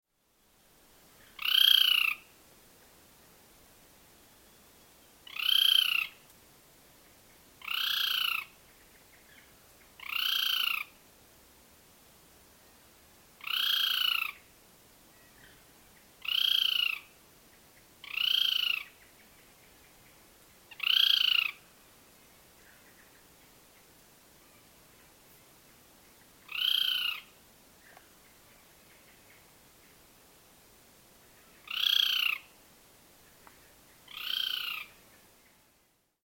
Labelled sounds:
Pale-bellied Tapaculo (Scytalopus griseicollis)
- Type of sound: call
- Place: Paramo de Tama, Betania (Tachira), Venezuela
- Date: 2008-08-07